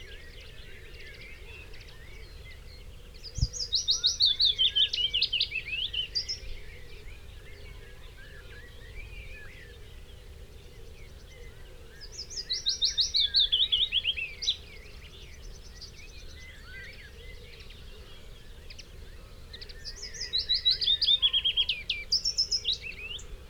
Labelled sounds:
Willow Warbler (Phylloscopus trochilus)
- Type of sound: song